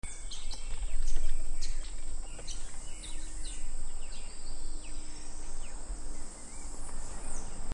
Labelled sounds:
Long-tailed Sabrewing (Pampa excellens)
- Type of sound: song
- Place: Ruiz Cortinez Road, San Andres Tuxtla, Veracruz, Mexico
- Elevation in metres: 1000
- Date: 2007-06-09 11:15
- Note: perched vocalization